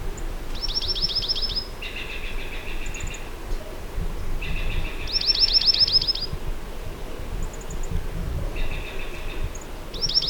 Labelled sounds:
Dark-eyed Junco (Junco hyemalis)